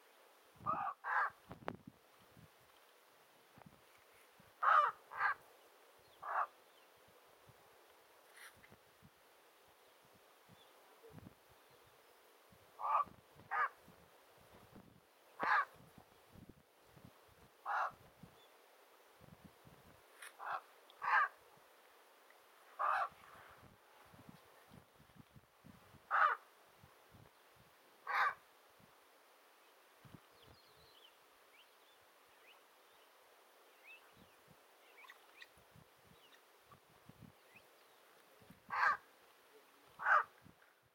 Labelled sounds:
African Spoonbill (Platalea alba)
- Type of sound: call